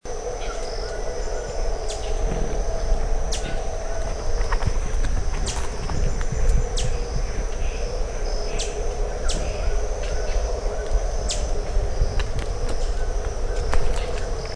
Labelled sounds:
Black-throated Mango (Anthracothorax nigricollis)
- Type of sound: call
- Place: Tucuruí dam, right bank of the lake, Brazil
- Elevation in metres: 70
- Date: 2007-10-02 08:30